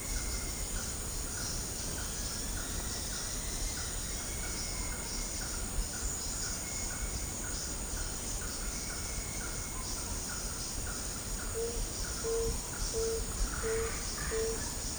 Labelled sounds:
Five-colored Barbet (Capito quinticolor)
- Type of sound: song